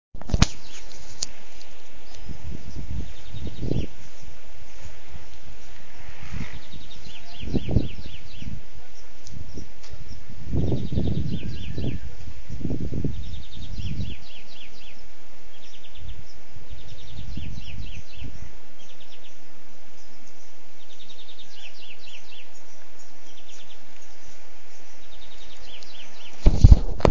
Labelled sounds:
European Greenfinch (Chloris chloris)
- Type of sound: song
- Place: San Clemente del Tuyú, La Costa Partido, Buenos Aires Province, Argentina
- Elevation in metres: 0
- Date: 2014-01-09 12:00